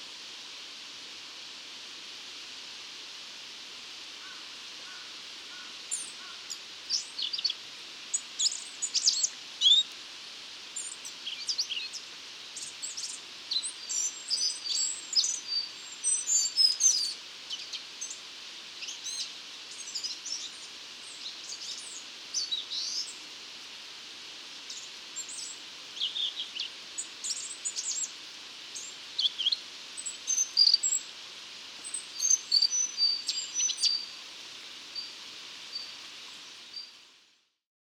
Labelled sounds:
Asian Brown Flycatcher (Muscicapa dauurica)